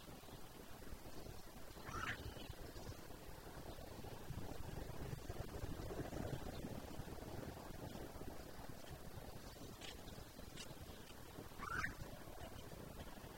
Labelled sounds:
Elegant Quail (Callipepla douglasii)
- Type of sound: call
- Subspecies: teres
- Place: Las Jarretaderas, Bahía de Banderas, Nayarit, Mexico
- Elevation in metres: 10
- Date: 2017-06-18 19:30